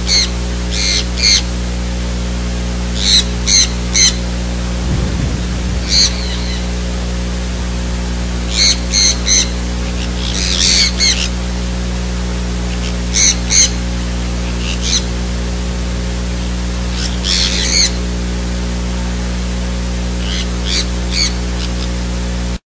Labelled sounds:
Sulphur-breasted Parakeet (Aratinga maculata)
- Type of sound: call